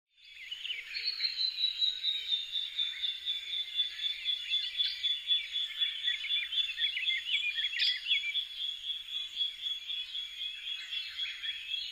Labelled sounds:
Olive-green Camaroptera (Camaroptera chloronota)